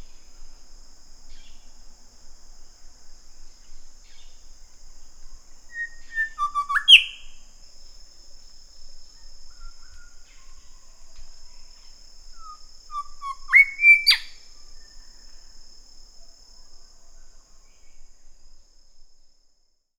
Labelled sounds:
Rufous Shrikethrush (Colluricincla rufogaster)
- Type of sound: song